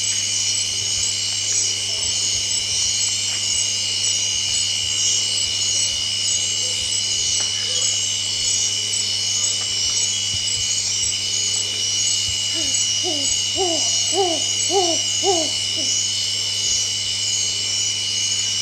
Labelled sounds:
Mottled Owl (Strix virgata)
- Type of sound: call